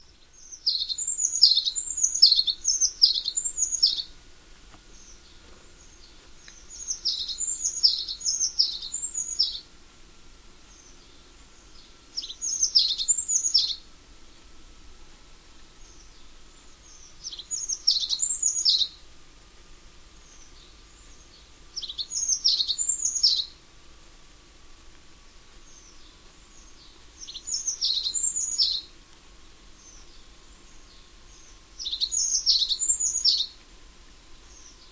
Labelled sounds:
European Crested Tit (Lophophanes cristatus)
- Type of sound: song
- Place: Appuljärvi, Vehmaa, Vakka-Suomi, Finland
- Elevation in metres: 30
- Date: 2011-08-14 07:00